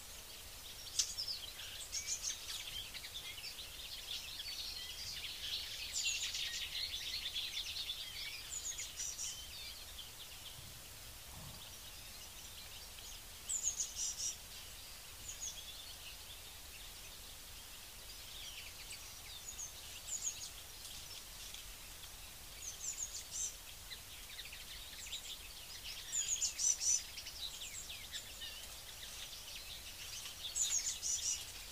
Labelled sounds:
Common Linnet (Linaria cannabina)